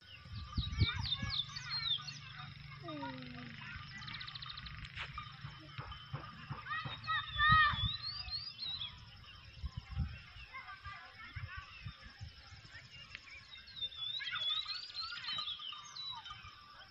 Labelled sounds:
Southern Grosbeak-Canary (Crithagra buchanani)
- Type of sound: song
- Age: adult
- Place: Mandegee farm, oloitoktok, Kenya
- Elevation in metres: 1500
- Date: 2020-11-16 9:23
- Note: a canary with a dark bill on top of a euphorbia tree